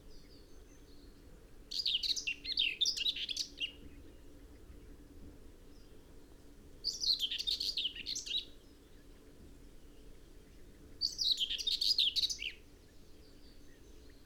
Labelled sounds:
Common Whitethroat (Curruca communis)
- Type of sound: song